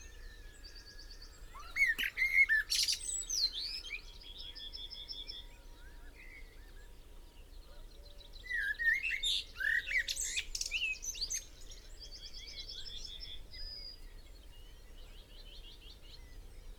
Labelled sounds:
Common Blackbird (Turdus merula)
- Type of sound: song
- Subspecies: merula
- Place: Ryedale District, (near Helperthorpe), North Yorkshire, England, United Kingdom
- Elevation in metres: 80
- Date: 2019-06-02 04:45
- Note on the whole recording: Blackbird song ... not filtered ... lavalier mics clipped to hedgerow ... background noise ... taken from extended recording